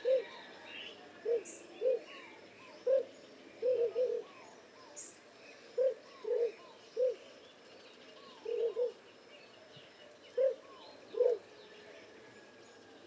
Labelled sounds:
Russet-crowned Motmot (Momotus mexicanus)